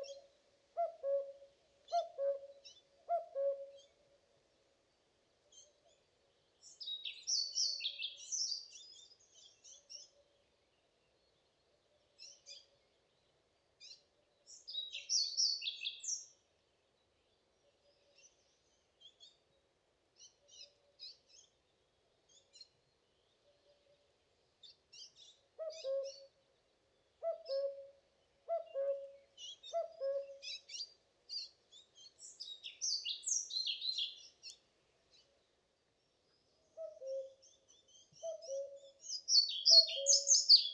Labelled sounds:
Common Cuckoo (Cuculus canorus)
- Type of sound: song